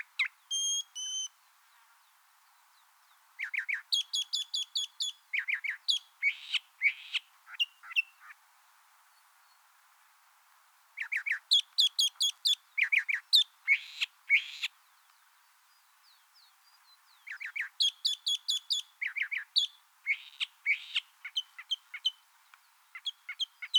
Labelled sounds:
Patagonian Mockingbird (Mimus patagonicus)
- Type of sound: song